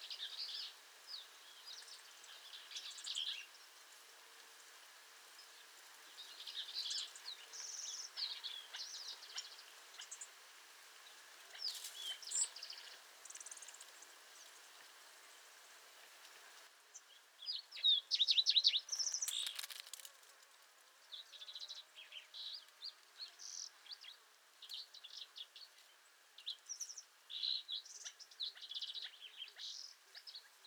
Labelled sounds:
Green-tailed Towhee (Pipilo chlorurus)